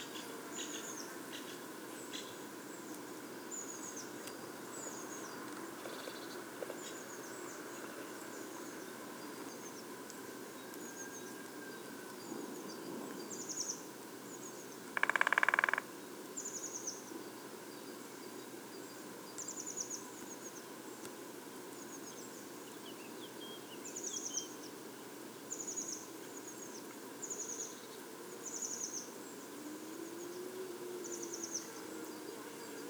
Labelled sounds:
Great Spotted Woodpecker (Dendrocopos major)